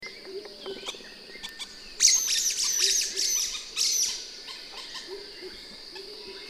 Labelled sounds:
Sulphur-bellied Flycatcher (Myiodynastes luteiventris)
- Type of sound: call
- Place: Puntarenas, Costa Rica
- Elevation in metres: 1400
- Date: 2013-05-29 05:27